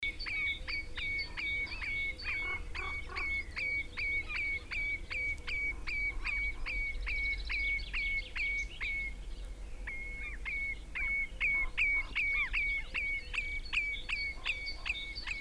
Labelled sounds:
Common Redshank (Tringa totanus)
- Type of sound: call, song
- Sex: female, male
- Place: Dervaig, Argyll and Bute, Scotland, United Kingdom
- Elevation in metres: 0
- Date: 2011-05-02 07:30
- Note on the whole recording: Redshank pair soundscape ... not filtered ... parabolic